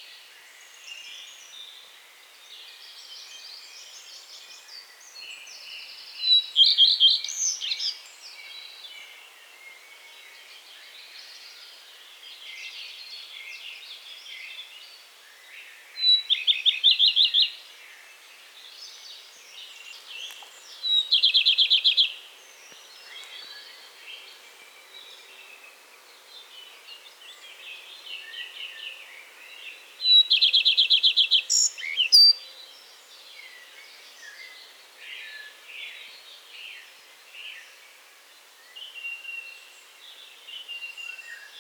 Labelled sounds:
Common Redstart (Phoenicurus phoenicurus)
- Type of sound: song